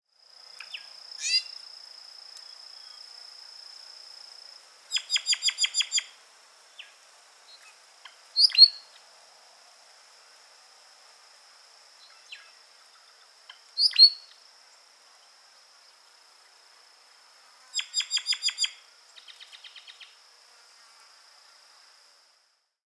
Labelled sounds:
White-fronted Honeyeater (Purnella albifrons)
- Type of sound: song
- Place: Nombinnie Nature Reserve, New South Wales, Australia
- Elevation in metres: 160
- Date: 2021-10-06 18:30